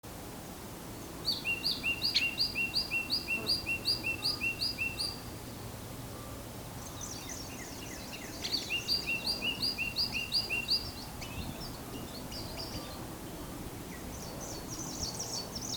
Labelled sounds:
Great Tit (Parus major)
- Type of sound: song
- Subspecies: bokharensis
- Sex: male
- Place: Shieli District, Kyzylorda Province, Kazakhstan
- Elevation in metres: 140
- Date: 2014-05-02 07:00